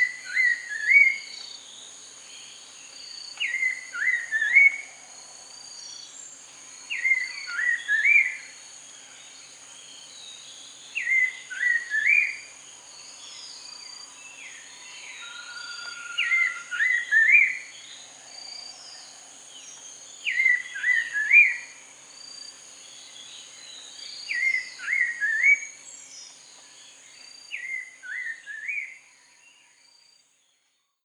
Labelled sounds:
Abbott's Babbler (Malacocincla abbotti)
- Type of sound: song